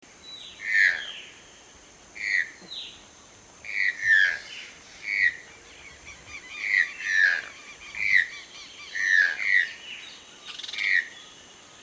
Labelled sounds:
Channel-billed Toucan (Ramphastos vitellinus)
- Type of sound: call
- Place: Chapada dos Guimarães, Mato Grosso, Brazil
- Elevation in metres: 750
- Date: 2020-01-10 15:00